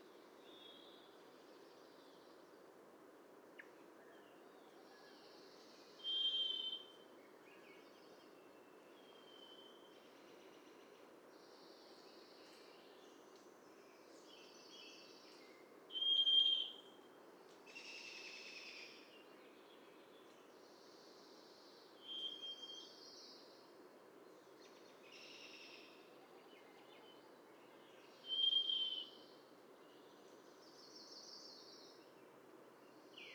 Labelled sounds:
Varied Thrush (Ixoreus naevius)